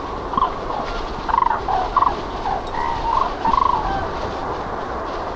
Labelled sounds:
Common Crane (Grus grus)
- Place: Marsillargues, Hérault, Occitanie, France
- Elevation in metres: 0
- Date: 2021-01-23 08:30